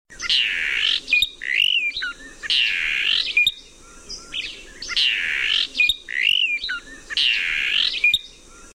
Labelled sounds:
Black Catbird (Melanoptila glabrirostris)
- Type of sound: song
- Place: Camino Tekal, Yucatan state, Mexico
- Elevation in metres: 10